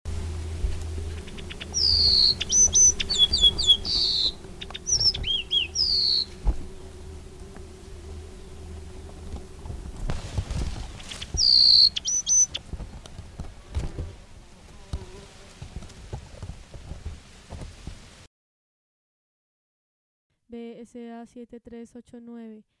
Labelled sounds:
Grass Wren (Cistothorus platensis)
- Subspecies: platensis
- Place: La Cristalina, Colombia
- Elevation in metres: 3300
- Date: 2002-02-19